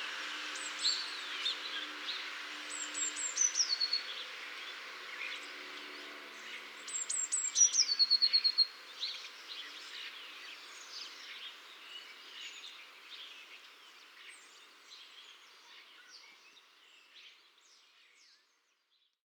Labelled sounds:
Eurasian Blue Tit (Cyanistes caeruleus)
- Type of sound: song